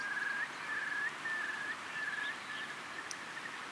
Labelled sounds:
Eurasian Curlew (Numenius arquata)
- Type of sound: call
- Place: Santa Maria (near Tavira), Tavira, Faro, Portugal
- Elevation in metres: 0
- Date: 2019-10-31 10:10
- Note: Recorder: Zoom H1n. Windscreen: Zoom WSU-1 Editing: Audacity (High-pass filter 750Hz/6dB, sound normalized to -3dB)